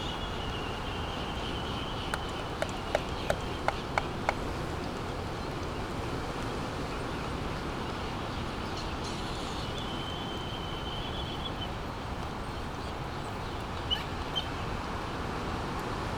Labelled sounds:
Laysan Albatross (Phoebastria immutabilis)
- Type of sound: display